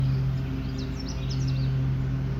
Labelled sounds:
Canada Warbler (Cardellina canadensis)
- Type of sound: song
- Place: Bethlehem, Northampton County, Pennsylvania, United States
- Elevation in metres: 90
- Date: 2021-05-12 08:30